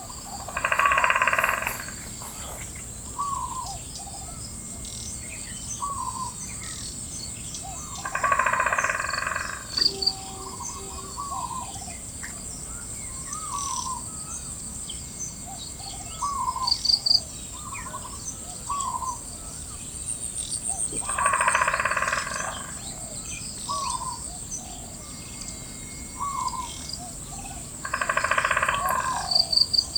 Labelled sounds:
Freckle-breasted Woodpecker (Dendrocopos analis)
- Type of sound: drumming
- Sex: female
- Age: adult
- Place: Lam Toiting (near Bangkok), Nong Chok, Bangkok, Thailand
- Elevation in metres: 0
- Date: 2023-12-09 08:35